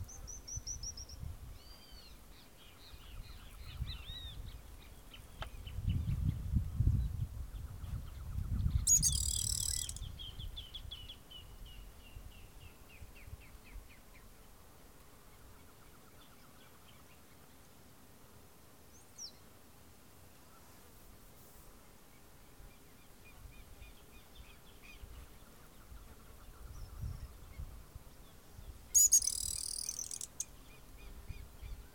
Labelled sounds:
Tufted Tit-Spinetail (Leptasthenura platensis)
- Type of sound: song